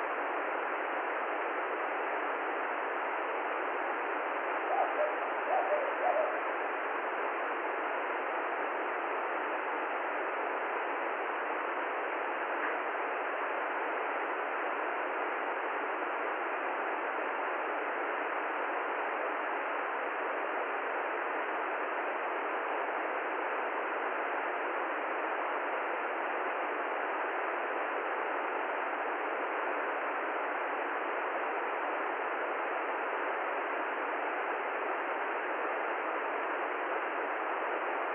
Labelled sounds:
African Wood Owl (Strix woodfordii)
- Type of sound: call